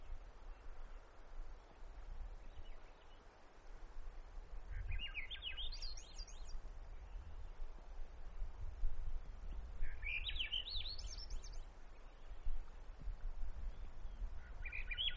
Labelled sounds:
Swainson's Thrush (Catharus ustulatus)
- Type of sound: song
- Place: Walker Lake Swan Island, Alaska, United States
- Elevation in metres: 218
- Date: 2014-06-27